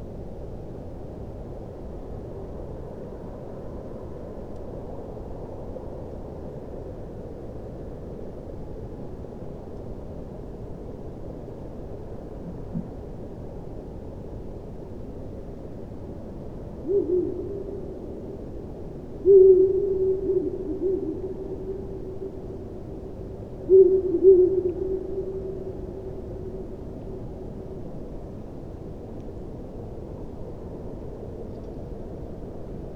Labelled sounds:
Ural Owl (Strix uralensis)
- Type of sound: song